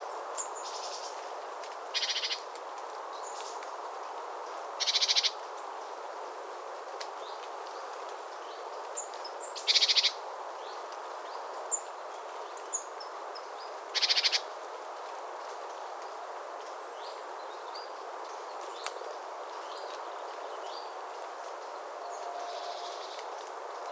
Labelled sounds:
Great Tit (Parus major)
- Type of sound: call
- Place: Siebentischwald, Augsburg, Bavarian Swabia, Bavaria, Germany
- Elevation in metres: 500
- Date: 2014-09-17 09:30